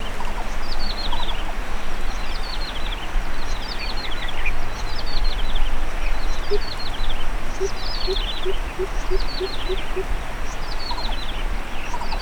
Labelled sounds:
Lesser Coucal (Centropus bengalensis)
- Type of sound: song
- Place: Qingchuigo Creek Reiver Fish Reserve, Lugu Township, Nantou County, Taiwan Province, Taiwan
- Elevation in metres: 240
- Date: 2018-03-17 9:24
- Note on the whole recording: Tascam DR100 MKIII + Sennheiser ME 67. 15m away in the bush. Two bird sing at the same time but only get one better recording